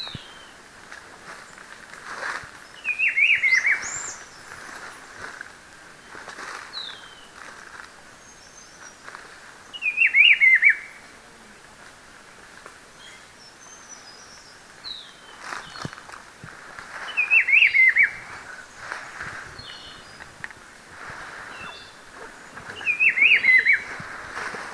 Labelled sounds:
Black-billed Peppershrike (Cyclarhis nigrirostris)
- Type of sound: song